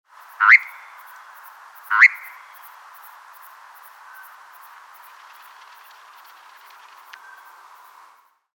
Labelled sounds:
European Nightjar (Caprimulgus europaeus)
- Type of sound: call, flight call, wings
- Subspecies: meridionalis
- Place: Otok Ciovo, Općina Trogir, Split-Dalmatia County, Croatia
- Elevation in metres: 200
- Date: 2022-08-22 22:00